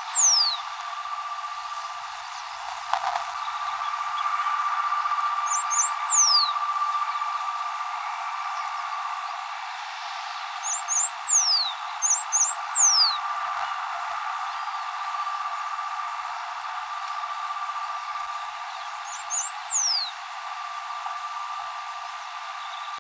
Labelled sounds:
Blue Finch (Porphyrospiza caerulescens)
- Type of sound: song